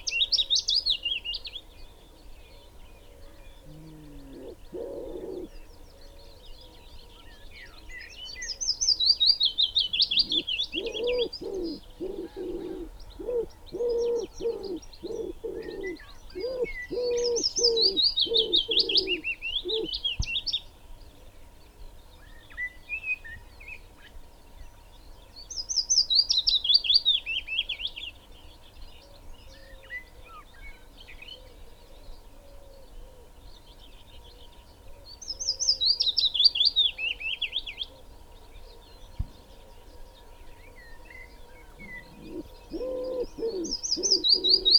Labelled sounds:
Willow Warbler (Phylloscopus trochilus)
- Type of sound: song